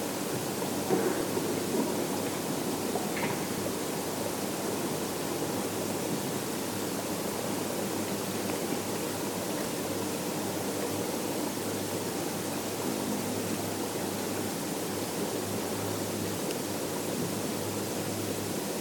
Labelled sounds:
Tawny Owl (Strix aluco)
- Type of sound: song